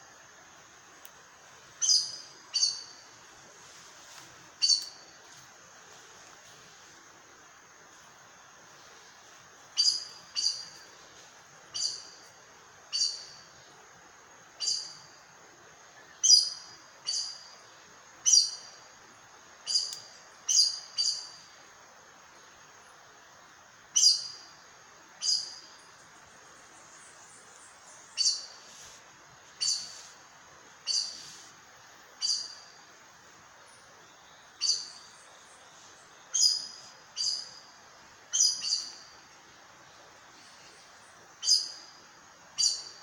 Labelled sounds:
Collared Aracari (Pteroglossus torquatus)
- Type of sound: song